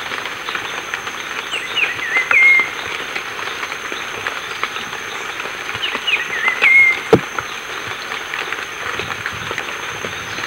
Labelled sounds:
Slate-colored Grosbeak (Saltator grossus)
- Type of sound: song